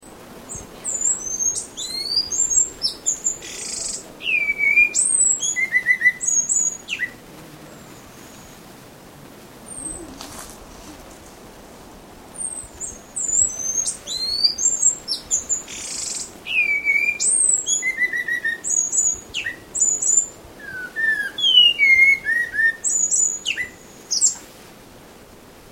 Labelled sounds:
Spot-winged Thrush (Geokichla spiloptera)
- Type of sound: call, song
- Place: Horton Plains NP, Sabaragamuwa Province, Sri Lanka
- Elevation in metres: 2100
- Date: 2016-01-12 09:30